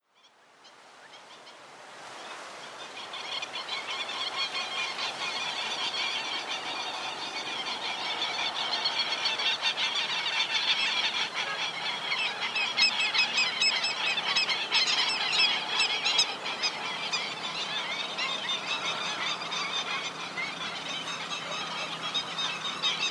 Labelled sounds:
Black-winged Stilt (Himantopus himantopus)
- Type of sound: call, flight call
- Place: Can Gio Forest Park, Vietnam
- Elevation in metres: 0
- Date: 2019-09-07 09:30